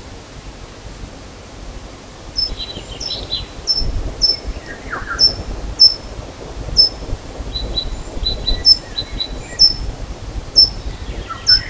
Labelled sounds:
Short-toed Treecreeper (Certhia brachydactyla)
- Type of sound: call